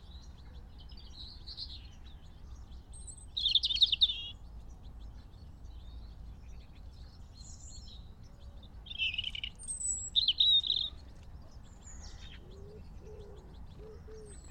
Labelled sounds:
European Robin (Erithacus rubecula)
- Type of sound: song